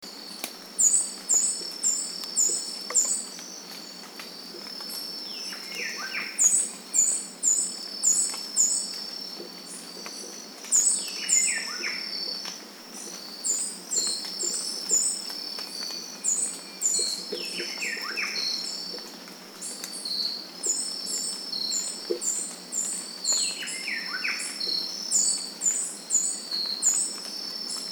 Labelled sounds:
White-chinned Sapphire (Chlorestes cyanus)
- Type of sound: song
- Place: Cedro - Santa Cruz Cabrália, Bahia, Brazil
- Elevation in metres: 170
- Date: 2015-08-26 06:30
- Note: FCF01483 - Fonoteca Casa da Floresta